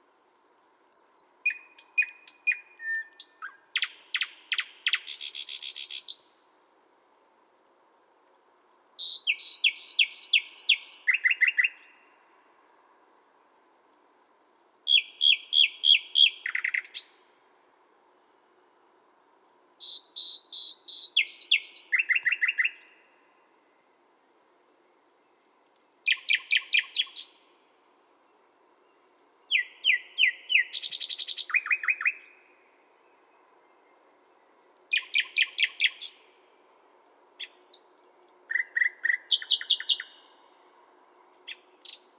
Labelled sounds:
Common Nightingale (Luscinia megarhynchos)
- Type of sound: song